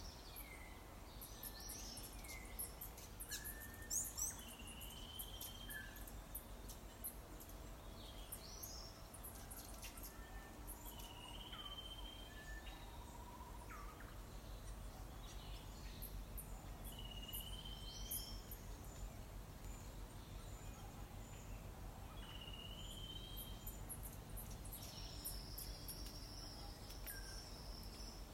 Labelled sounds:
Purple-crowned Fairy (Heliothryx barroti)
- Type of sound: song
- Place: Gunn Hill, Panama
- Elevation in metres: 70
- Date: 2021-05-07 08:30
- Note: Singing from 3m away and 4m high